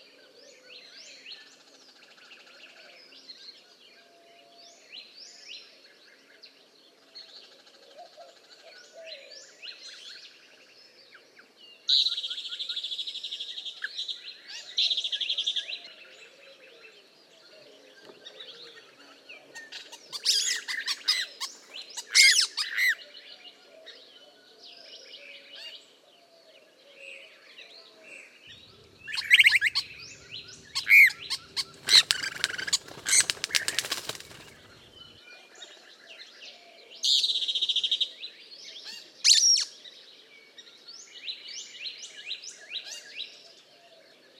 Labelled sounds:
Sulphur-bellied Flycatcher (Myiodynastes luteiventris)